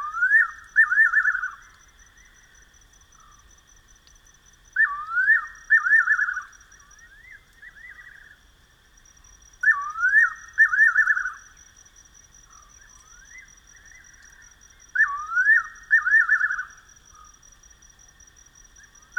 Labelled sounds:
Fiery-necked Nightjar (Caprimulgus pectoralis)
- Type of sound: song